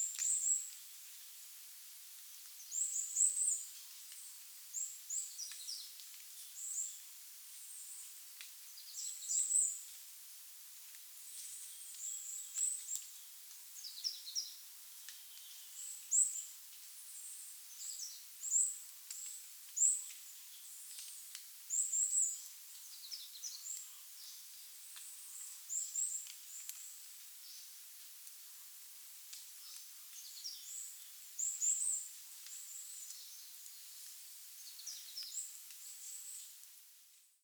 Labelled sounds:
Goldcrest (Regulus regulus)
- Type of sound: song